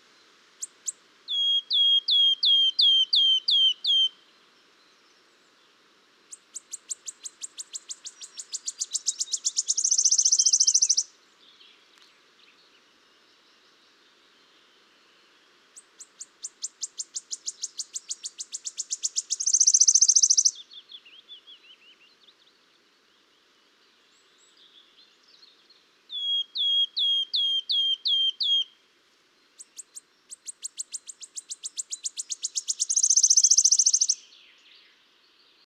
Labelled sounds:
Wood Warbler (Phylloscopus sibilatrix)
- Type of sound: song